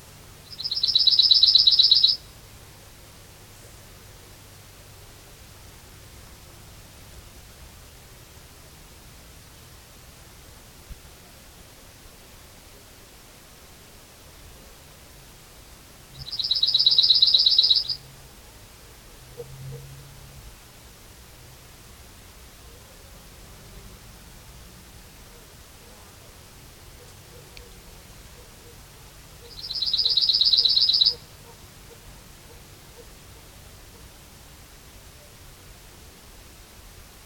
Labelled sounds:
Cirl Bunting (Emberiza cirlus)
- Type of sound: song